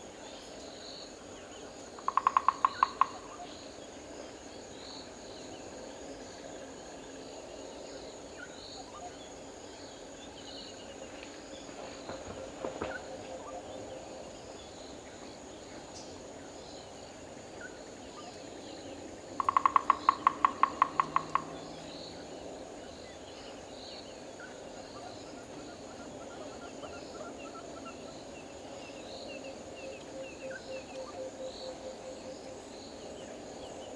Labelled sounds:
Bearded Woodpecker (Chloropicus namaquus)
- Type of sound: drumming